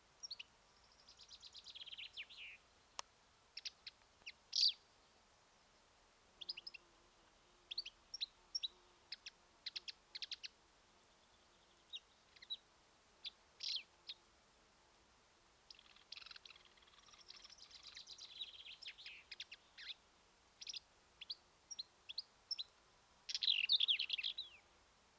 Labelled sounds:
Western Black-eared Wheatear (Oenanthe hispanica)